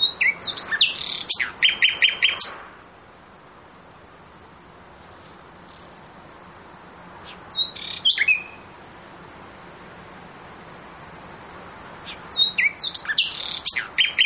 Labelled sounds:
Common Nightingale (Luscinia megarhynchos)
- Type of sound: song